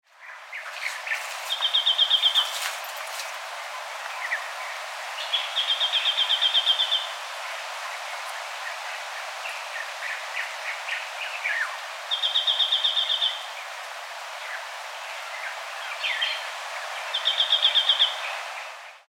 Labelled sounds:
Black-collared Apalis (Oreolais pulcher)
- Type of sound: song
- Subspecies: pulcher
- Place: Tinderet Forest, Kenya
- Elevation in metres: 2200
- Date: 2016-10-26 08:50